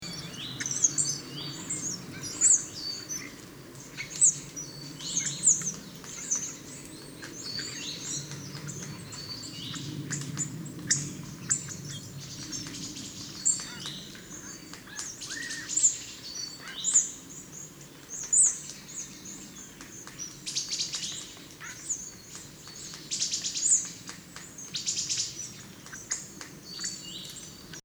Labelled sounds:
Hawfinch (Coccothraustes coccothraustes)
- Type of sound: song
- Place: Landshut (near Obersüßbach), Lower Bavaria, Bavaria, Germany
- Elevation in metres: 460
- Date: 2014-02-02 11:00